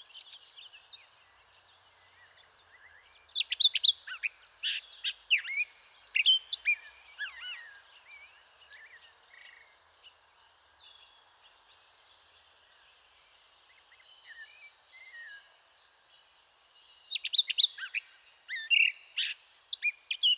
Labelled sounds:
Curve-billed Thrasher (Toxostoma curvirostre)
- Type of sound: song